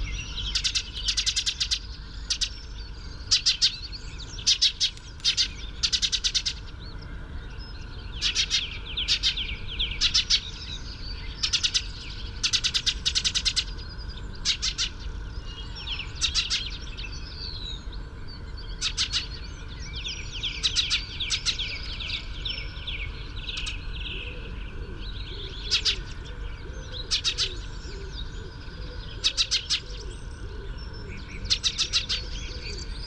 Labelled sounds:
Eurasian Tree Sparrow (Passer montanus)
- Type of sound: call